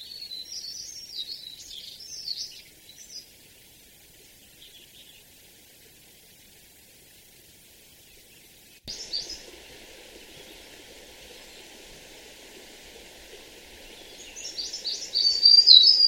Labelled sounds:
Himalayan Shortwing (Brachypteryx cruralis)
- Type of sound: song